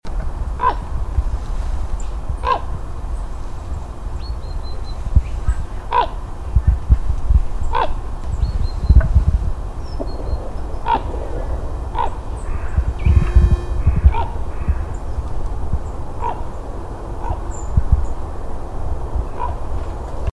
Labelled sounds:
Northern Raven (Corvus corax)
- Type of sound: flight call
- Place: Upper Lodge Wood, Stanmer Park, Brighton, United Kingdom
- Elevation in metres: 130
- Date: 2012-02-04 10:40